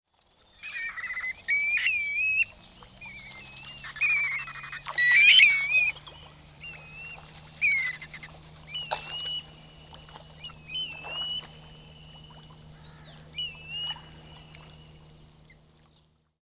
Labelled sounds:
Grey Plover (Pluvialis squatarola)
- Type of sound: alarm call, call, flight call
- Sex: female, male
- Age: adult, juvenile
- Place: Touza das Aceñas, O Carreirón, Arousa, Pontevedra, Galicia, Spain
- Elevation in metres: 0
- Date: 2022-10-01 15:00